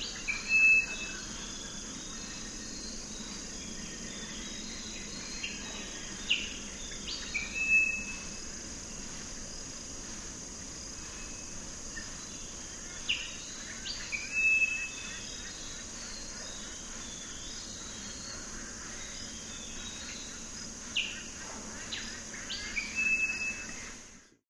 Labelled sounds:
Scaly-breasted Illadopsis (Illadopsis albipectus)